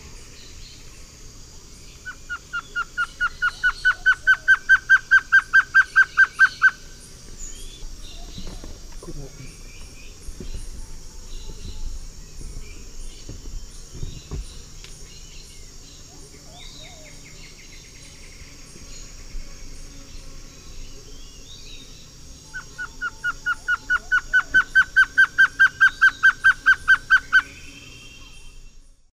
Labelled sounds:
Blue-crowned Trogon (Trogon curucui)
- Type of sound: song